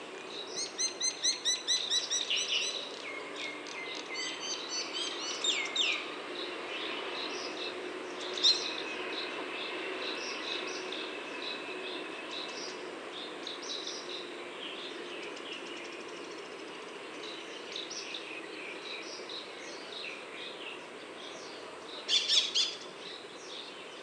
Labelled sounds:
Common Myna (Acridotheres tristis)
- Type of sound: call
- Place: Jinshan District, Taiwan
- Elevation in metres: 10
- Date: 2021-04-12 18:00